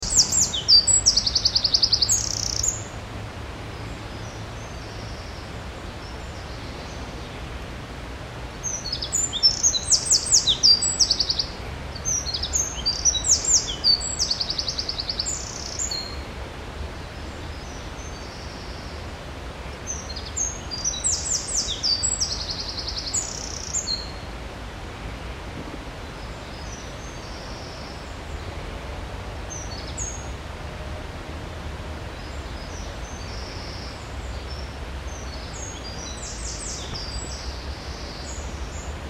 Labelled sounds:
Eurasian Wren (Troglodytes troglodytes)
- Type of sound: song
- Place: Wilhelmshaven, Niedersachsen, Rüstringer Stadtpark, Germany
- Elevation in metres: 3
- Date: 2015-02-12 17:32